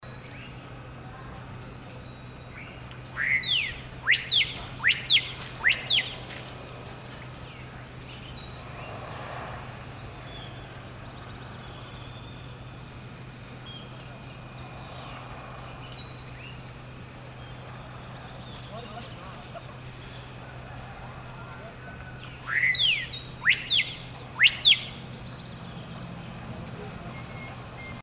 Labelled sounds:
Melodious Blackbird (Dives dives)
- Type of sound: song
- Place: El Progreso, Yoro, Honduras
- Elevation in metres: 30
- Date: 2013-11-24 09:00